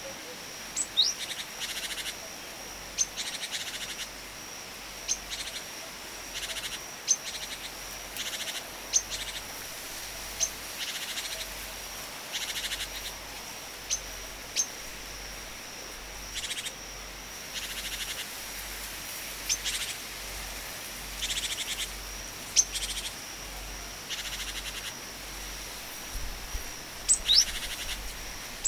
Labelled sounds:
Great Tit (Parus major)
- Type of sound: song